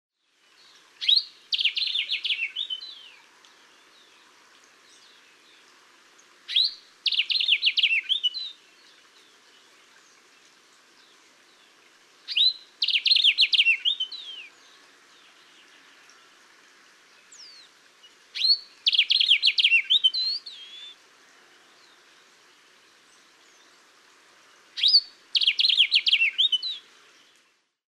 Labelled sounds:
Sombre Greenbul (Andropadus importunus)
- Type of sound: song
- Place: Harold Porter Botanical garden, Betty's Bay, Western Cape, South Africa
- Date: 2017-09-26 11:00